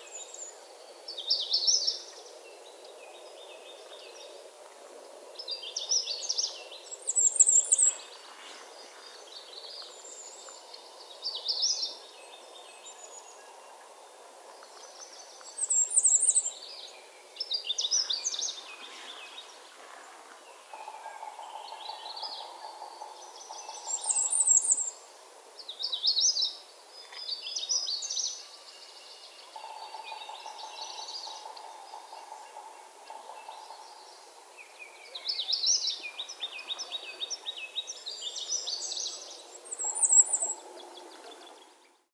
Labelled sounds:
Bay-breasted Warbler (Setophaga castanea)
- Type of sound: song